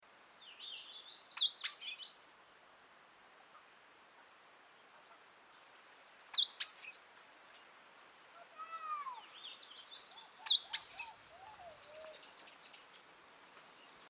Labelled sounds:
Black-cowled Saltator (Saltator nigriceps)
- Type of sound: song
- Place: El Tundo, Sozoranga, Loja, Ecuador
- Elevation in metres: 1800
- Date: 2018-03-28